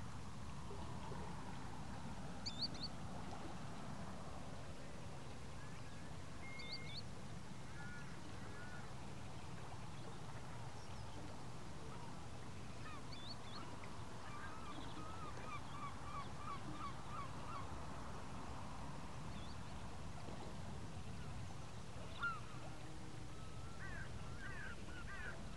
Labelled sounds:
Green Sandpiper (Tringa ochropus)
- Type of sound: flight call